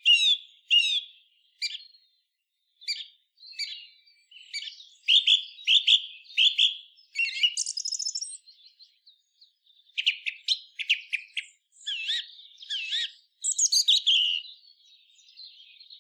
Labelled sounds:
Song Thrush (Turdus philomelos)
- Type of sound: song